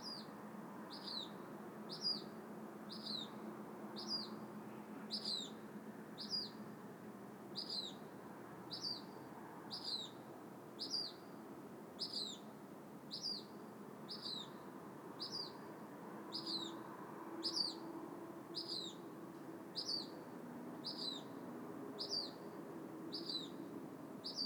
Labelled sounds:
Black Phoebe (Sayornis nigricans)